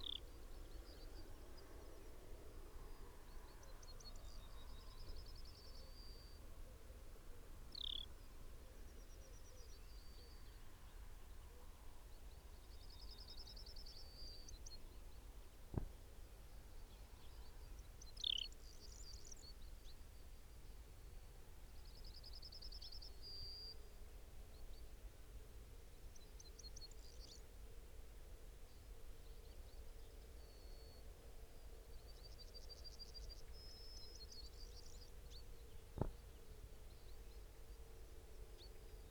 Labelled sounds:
Eurasian Skylark (Alauda arvensis)